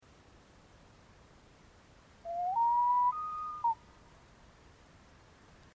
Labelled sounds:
Common Loon (Gavia immer)
- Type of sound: call
- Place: Cuxhaven (near Hechthausen), Niedersachsen, Germany
- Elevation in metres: 0
- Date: 2020-12-30 08:30